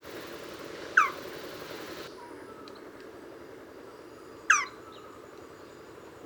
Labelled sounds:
Blue-rumped Pitta (Hydrornis soror)
- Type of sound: song
- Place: Cat Tien National Park, Cochinchina, Vietnam
- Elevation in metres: 70
- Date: 2012-12-31 16:39